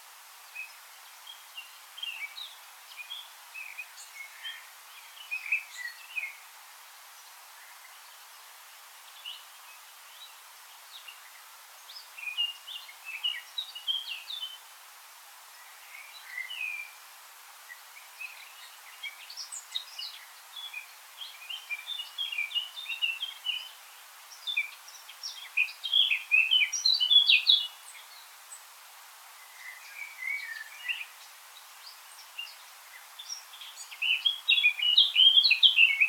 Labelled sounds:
Eurasian Blackcap (Sylvia atricapilla)
- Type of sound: song